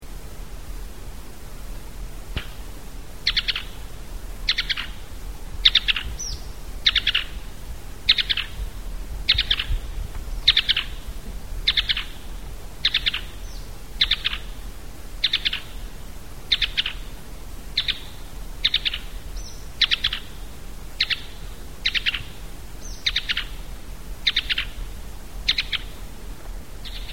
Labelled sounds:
Zimmer's Tapaculo (Scytalopus zimmeri)
- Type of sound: song
- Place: Cerro Alto de Minas (camp), Tariquia, Tarija, Bolivia
- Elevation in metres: 3050
- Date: 1992-10-17